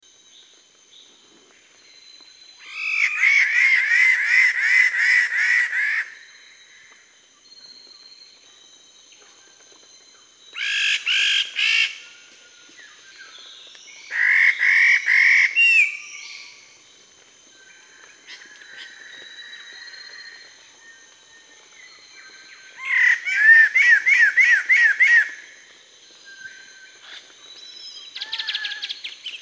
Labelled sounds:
Standardwing (Semioptera wallacii)
- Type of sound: song
- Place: Lolobata National Park, Binagara Halmahera, Indonesia
- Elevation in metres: 190
- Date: 2015-01-03 06:11
- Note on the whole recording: Recorded with Olympys LS14 and Telinga PRO 6. Recorded at the same time as XC214261